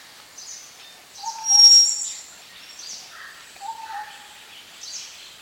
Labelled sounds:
Malabar Whistling Thrush (Myophonus horsfieldii)
- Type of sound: call
- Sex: male
- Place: Kumily, Idukki, Kerala, India
- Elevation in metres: 900
- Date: 1998-12-18 07:45
- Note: One male a few m up in tree